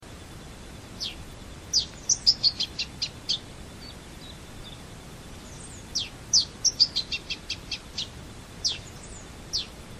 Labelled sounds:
Southern Yellowthroat (Geothlypis velata)
- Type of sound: call, song
- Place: Banhado do Maçarico region, Rio Grande, Rio Grande do Sul, Brazil
- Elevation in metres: 2
- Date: 2011-07-27 10:00
- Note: In bullrush patch